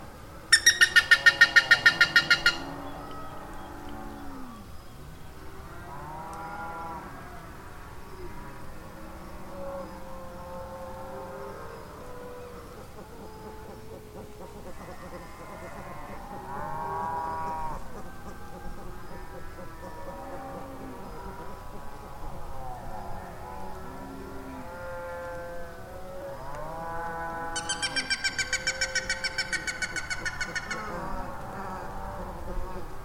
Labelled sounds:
Plumbeous Ibis (Theristicus caerulescens)
- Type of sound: dawn song
- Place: Fazenda San Francisco, Miranda, Mato Grosso do Sul, Brazil
- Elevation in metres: 120
- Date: 2015-06-16 05:58